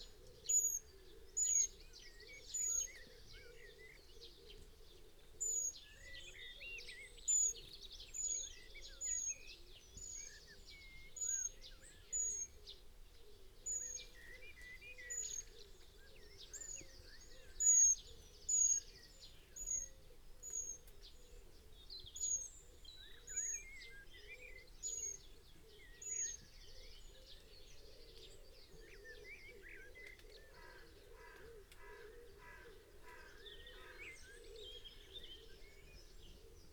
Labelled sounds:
Eurasian Treecreeper (Certhia familiaris)
- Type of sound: call